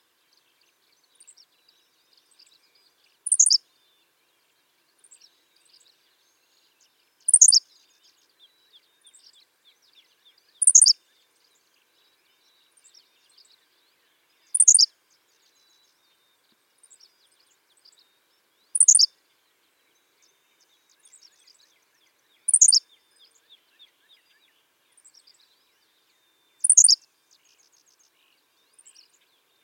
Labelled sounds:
Henslow's Sparrow (Centronyx henslowii)
- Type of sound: song